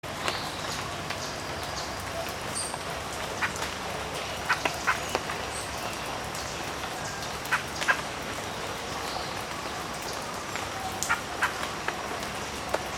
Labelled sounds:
Chestnut-headed Oropendola (Psarocolius wagleri)
- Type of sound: call
- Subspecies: ridgwayi
- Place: Arenal Observatory Lodge, Fortuna, Costa Rica
- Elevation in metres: 260
- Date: 2017-01-14 07:00